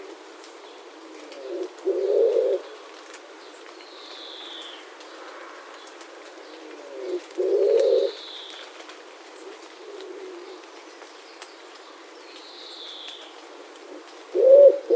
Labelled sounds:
Common Wood Pigeon (Columba palumbus)
- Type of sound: song